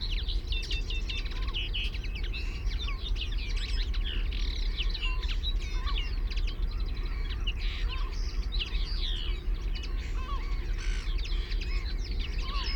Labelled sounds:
Common Linnet (Linaria cannabina)